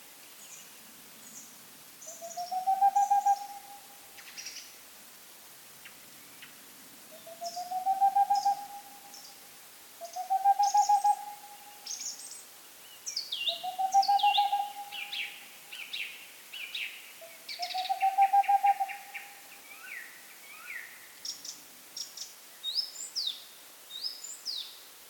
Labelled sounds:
Boreal Owl (Aegolius funereus)
- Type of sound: song